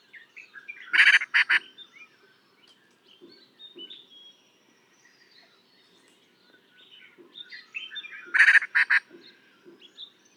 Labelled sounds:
Grey Treepie (Dendrocitta formosae)
- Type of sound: call